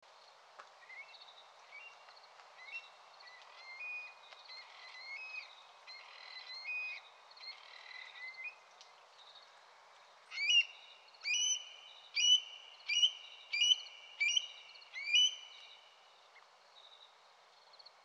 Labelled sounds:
Eurasian Stone-curlew (Burhinus oedicnemus)
- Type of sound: flight call
- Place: Oued Massa, Morocco
- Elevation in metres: 20
- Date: 1993-05-05 20:00